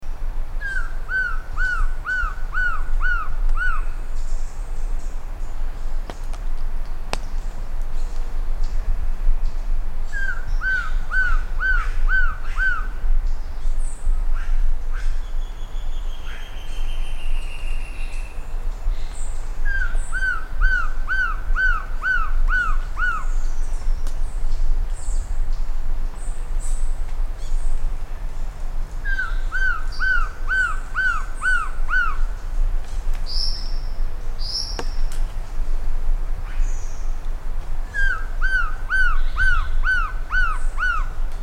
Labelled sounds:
Black-throated Trogon (Trogon rufus)
- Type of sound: song
- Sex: male
- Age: adult
- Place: Reserva Biológica do Tinguá, Nova Iguaçu, RJ, Brazil
- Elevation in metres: 150
- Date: 2020-08-01 07:30